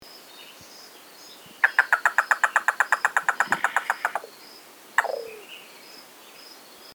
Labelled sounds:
Yellow-billed Cuckoo (Coccyzus americanus)
- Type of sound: song
- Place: Cottonwood Canyon, Las Animas Co., Colorado, United States
- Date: 2008-05-30 08:30